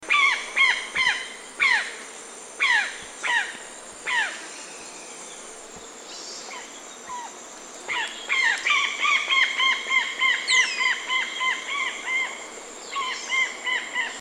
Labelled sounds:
Brown Jay (Psilorhinus morio)
- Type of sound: call
- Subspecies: morio
- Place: 4 km southwest of La Joya de Santa María, Oaxaca, Mexico
- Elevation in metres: 190
- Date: 2015-04-01 15:35